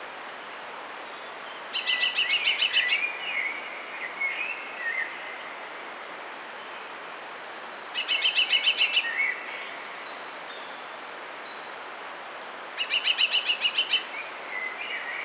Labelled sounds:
Common Chaffinch (Fringilla coelebs)